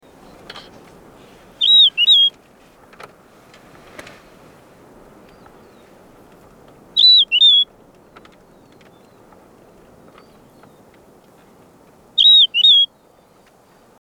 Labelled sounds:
Rufous-naped Lark (Mirafra africana)
- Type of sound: song
- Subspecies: tropicalis
- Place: Mara Triangle, Narok County, Kenya
- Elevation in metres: 1600
- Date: 2018-11-18 11:00